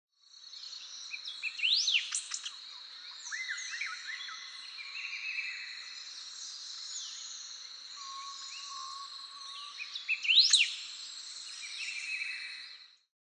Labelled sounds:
Golden-billed Saltator (Saltator aurantiirostris)
- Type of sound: song
- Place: Calilegua NP, Jujuy, Argentina
- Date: 2013-10-20 07:00